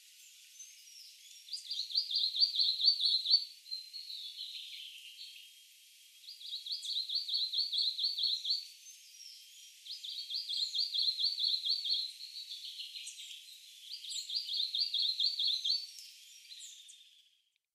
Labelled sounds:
Rufous-crowned Greenlet (Hylophilus poicilotis)
- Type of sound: song
- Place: Macaé de Cima, Nova Friburgo, RJ, Brazil
- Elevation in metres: 950
- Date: 2015-09-01 11:30